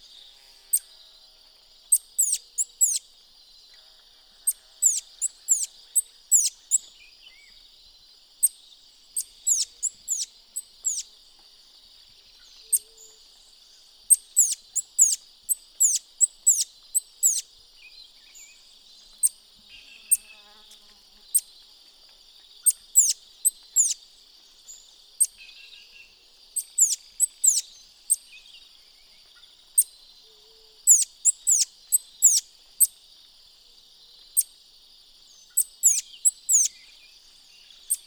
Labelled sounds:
Buff-bellied Tanager (Thlypopsis inornata)
- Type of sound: dawn song